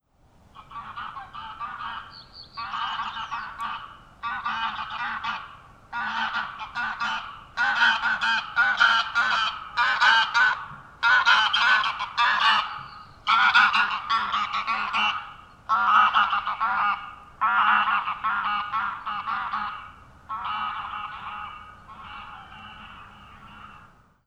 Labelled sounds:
Greylag Goose (Anser anser)
- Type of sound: flight call
- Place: Skärjavan, Rönnholm, Nordmaling Municipality, Västerbottens län, Sweden
- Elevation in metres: 10
- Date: 2021-04-24 22:30